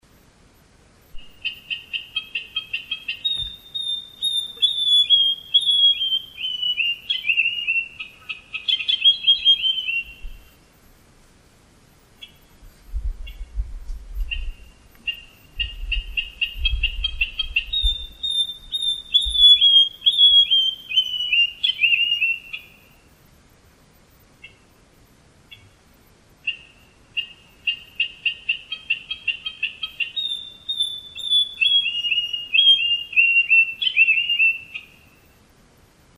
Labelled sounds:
Buru Golden Bulbul (Hypsipetes mysticalis)
- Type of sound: song
- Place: Bara Village, Buru, Moluccas, Indonesia
- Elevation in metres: 5
- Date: 2009-11-01 08:12